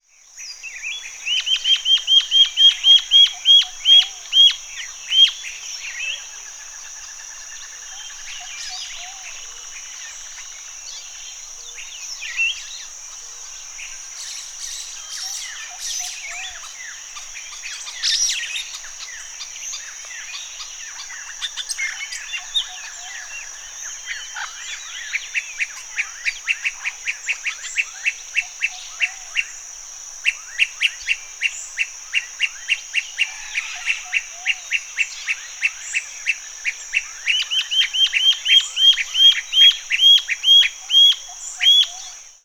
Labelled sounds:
Rufous-tailed Jacamar (Galbula ruficauda)
- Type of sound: song
- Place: Monkey Bay Wildlife Sanctuary, Belize
- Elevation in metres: 30
- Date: 2023-04-26 06:31